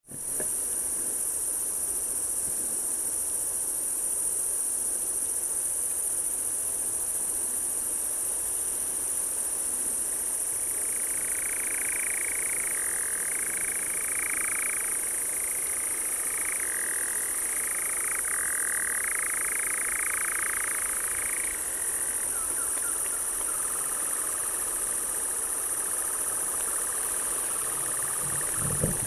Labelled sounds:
European Nightjar (Caprimulgus europaeus)
- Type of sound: dawn song, song
- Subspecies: europaeus
- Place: IBA 25 Unteres Kamp- und Kremstal, Austria
- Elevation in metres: 550
- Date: 2019-07-06 21:33